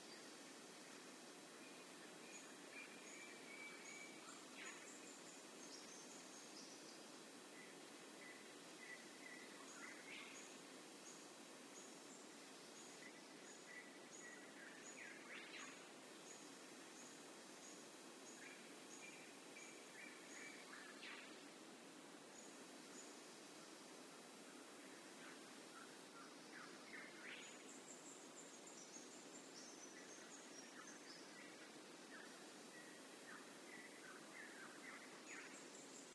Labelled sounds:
Black-chinned Whistler (Pachycephala mentalis)
- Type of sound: song
- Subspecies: mentalis
- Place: Bacan, northern slope of Mt Sibela c.1250m, North Maluku, Indonesia
- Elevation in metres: 1240
- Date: 2014-09-15 06:12